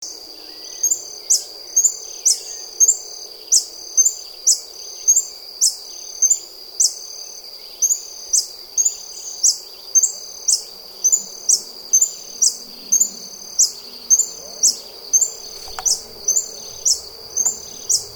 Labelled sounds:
Scale-throated Hermit (Phaethornis eurynome)
- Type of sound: song
- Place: Monte Alegre, Telêmaco Borba, Paraná, Brazil
- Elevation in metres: 850
- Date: 2017-12-06 07:00
- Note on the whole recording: FCF2352 - Fonoteca Casa da Floresta